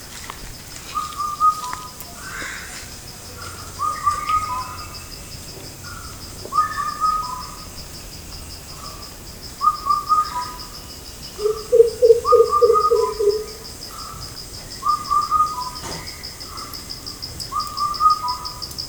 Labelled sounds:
Indian Cuckoo (Cuculus micropterus)
- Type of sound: call
- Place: Nilambur, Malappuram, Kerala, India
- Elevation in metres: 30
- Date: 2018-04-22 12:34